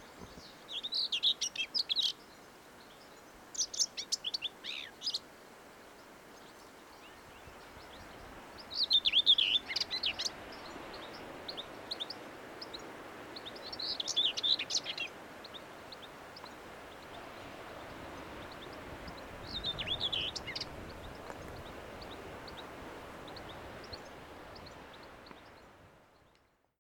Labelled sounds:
Common Whitethroat (Curruca communis)
- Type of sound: song